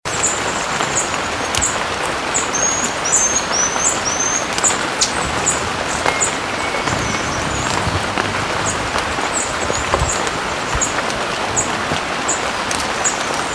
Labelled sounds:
White-tailed Tyrannulet (Mecocerculus poecilocercus)
- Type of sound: song
- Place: Cabañas San Isidro, Cosanga, Napo, Ecuador
- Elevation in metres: 2130
- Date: 2009-07-12 08:00